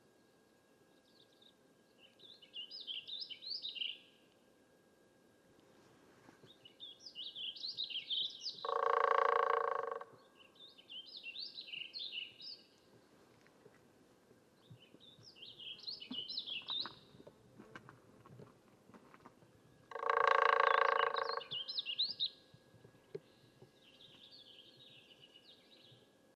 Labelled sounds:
Hairy Woodpecker (Leuconotopicus villosus)
- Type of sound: drumming